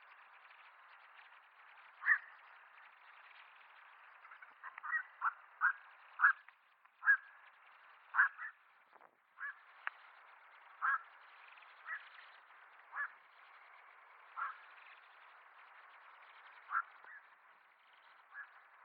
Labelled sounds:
Black-crowned Night Heron (Nycticorax nycticorax)
- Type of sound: alarm call, flight call
- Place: Seosan-si, Chungcheongnam-do, South Korea
- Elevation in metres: 10
- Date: 2014-09-05 18:30
- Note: Calls from birds flushed from reed bed at dusk